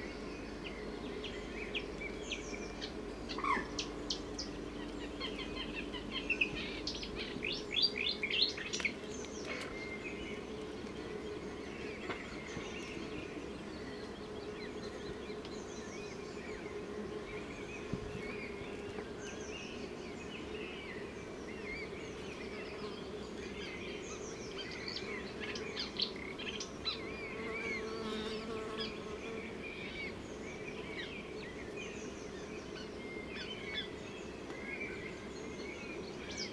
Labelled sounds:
Marsh Warbler (Acrocephalus palustris)
- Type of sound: song